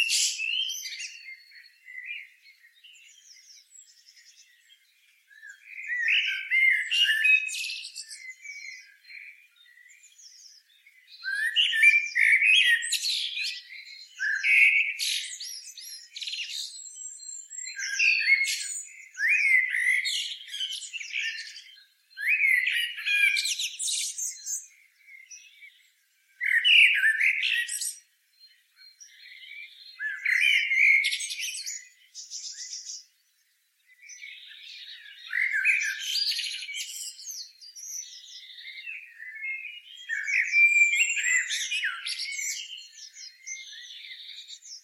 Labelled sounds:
Common Blackbird (Turdus merula)
- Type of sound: song